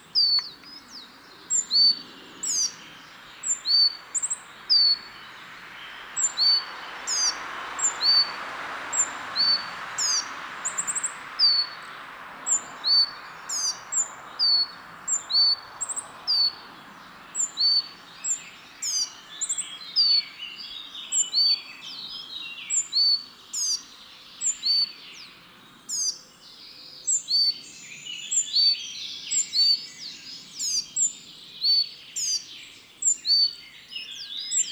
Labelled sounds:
Coal Tit (Periparus ater)
- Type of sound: call